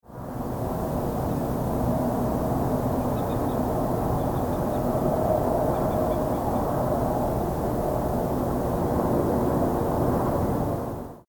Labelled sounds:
Common Moorhen (Gallinula chloropus)
- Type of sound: nocturnal flight call
- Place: Pihlajamäki, Helsinki, Uusimaa, Finland
- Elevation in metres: 40
- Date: 2020-04-30 01:21